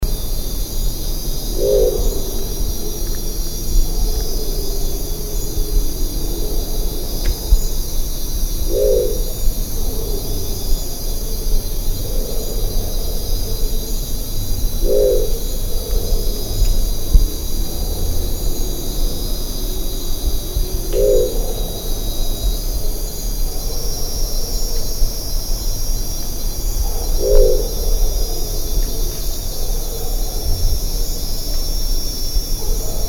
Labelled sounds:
Crested Owl (Lophostrix cristata)
- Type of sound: song?
- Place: Alta Floresta, MT, Brazil
- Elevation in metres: 290
- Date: 2006-05-02 21:03